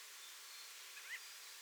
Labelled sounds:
Gull-billed Tern (Gelochelidon nilotica)
- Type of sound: nocturnal flight call
- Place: Montpellier, Hérault, Languedoc-Roussillon, France
- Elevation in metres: 50
- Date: 2020-04-25 04:27